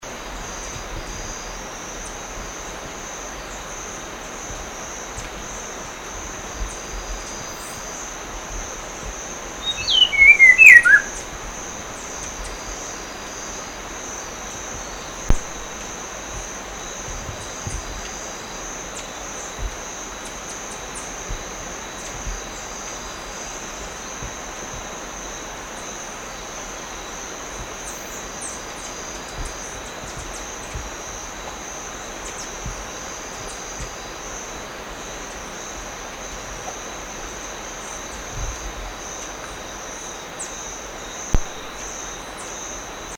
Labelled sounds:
Sooty-headed Wren (Pheugopedius spadix)
- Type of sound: song
- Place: Colombia Parque Natural Tatama, Colombia
- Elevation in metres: 2400
- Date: 2013-03-27 06:30